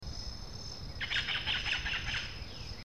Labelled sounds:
Scaly-headed Parrot (Pionus maximiliani)
- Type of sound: flight call
- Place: Pque Urugua-í, Paraje María Soledad, Misiones, Argentina
- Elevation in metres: 300
- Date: 2006-10-24